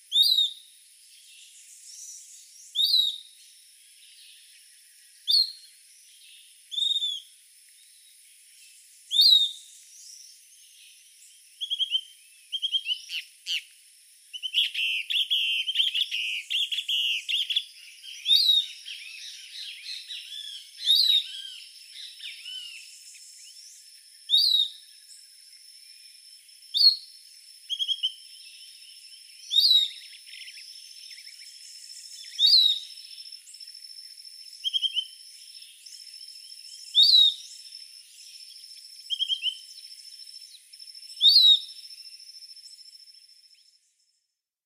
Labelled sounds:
Piratic Flycatcher (Legatus leucophaius)
- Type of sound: call